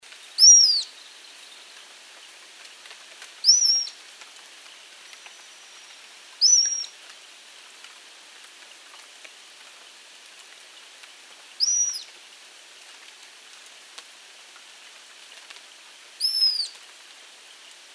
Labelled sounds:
Mouse-colored Thistletail (Asthenes griseomurina)
- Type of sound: call
- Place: Cerro Toledo, Loja, Ecuador
- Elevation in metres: 3080
- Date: 2009-02-24 08:19